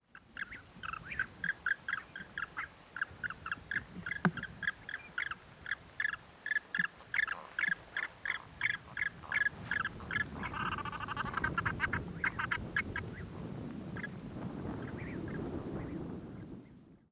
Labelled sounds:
Andean Goose (Chloephaga melanoptera)
- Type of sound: call
- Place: Sajama, Departamento Autónomo de Oruro, Bolivia
- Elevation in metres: 4300
- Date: 2015-09-04 12:00